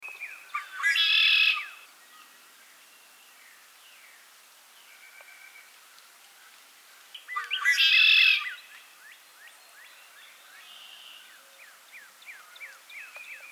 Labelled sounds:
Red-winged Blackbird (Agelaius phoeniceus)
- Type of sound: song
- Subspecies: phoeniceus
- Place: Cobb Lake area, Norvell Township, Jackson County, Michigan, United States
- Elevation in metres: 300
- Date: 2017-02-26 09:16